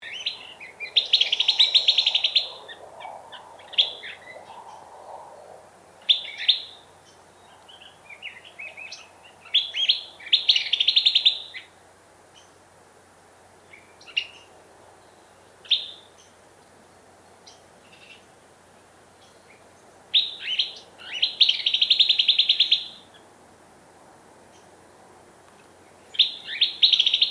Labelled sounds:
Western Kingbird (Tyrannus verticalis)
- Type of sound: call, song
- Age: adult
- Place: Palo Verde Ecological Reserve, Riverside County, California, United States
- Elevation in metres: 90
- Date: 2021-04-28 07:00
- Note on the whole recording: About 20m away in planted cottonwood area near river. Presumed pair